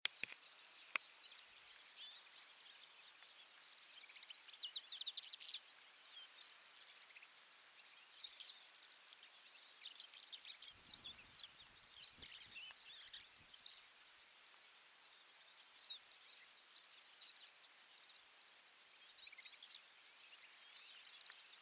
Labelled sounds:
Atlantic Canary (Serinus canaria)
- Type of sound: call, flight call
- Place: Ribeiras (near Santo Amaro), Lajes do Pico, Açores, Portugal
- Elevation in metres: 950
- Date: 2023-08-14 14:38
- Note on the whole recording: large feeding flock